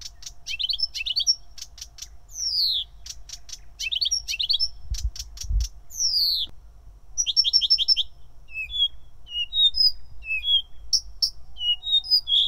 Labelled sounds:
Blyth's Reed Warbler (Acrocephalus dumetorum)